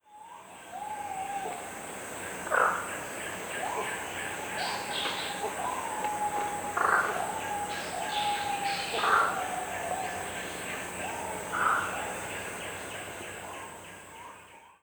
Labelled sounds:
Large-billed Crow (Corvus macrorhynchos)
- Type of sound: flight call
- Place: Khlong Suan, Khlong Saeng Wildlife Sanctuary, Suratthani Province, Thailand
- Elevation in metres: 110
- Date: 2016-04-09 08:15